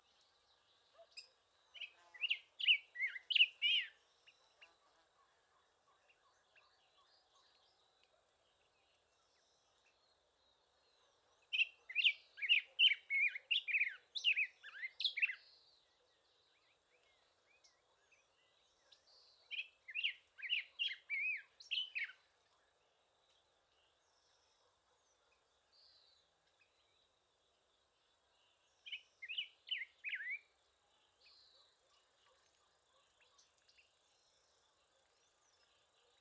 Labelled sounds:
Black-headed Grosbeak (Pheucticus melanocephalus)
- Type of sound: song
- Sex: male
- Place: San Augustin Etla, camino al bosque, Mexico
- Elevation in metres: 1900
- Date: 2023-05-10 07:18